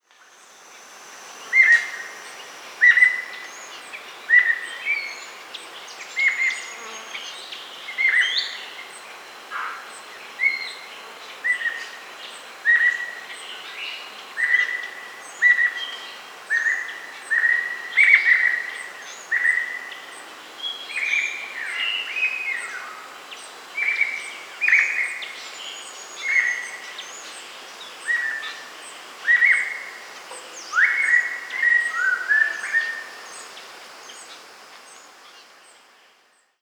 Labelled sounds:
Greater Necklaced Laughingthrush (Pterorhinus pectoralis)
- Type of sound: song
- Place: Huay Laeng Royal Project, Wiang Kaen District, Chiang Rai, Thailand
- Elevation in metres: 1100
- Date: 2023-05-21 14:32